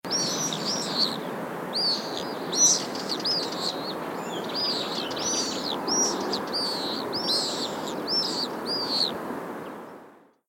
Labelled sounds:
Pallid Swift (Apus pallidus)
- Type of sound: flight call
- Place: Migjorn (near Felanitx), Islas Baleares, Islas Baleares, Spain
- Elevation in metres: 10
- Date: 2018-04-09 19:00